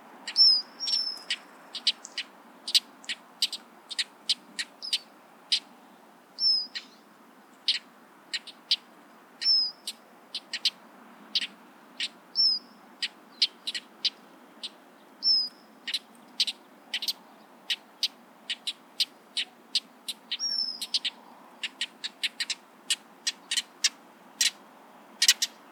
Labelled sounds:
Brewer's Blackbird (Euphagus cyanocephalus)
- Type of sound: call